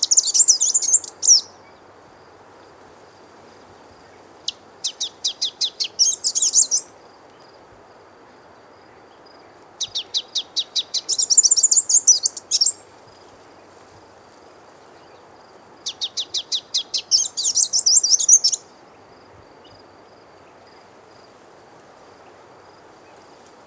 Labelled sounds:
Beautiful Sunbird (Cinnyris pulchellus)
- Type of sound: song